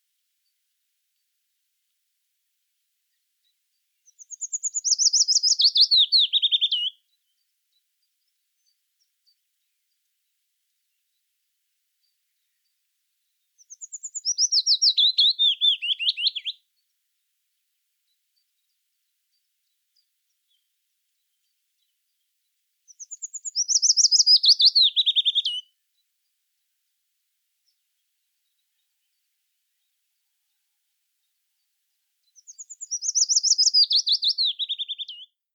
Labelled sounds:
Willow Warbler (Phylloscopus trochilus)
- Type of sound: song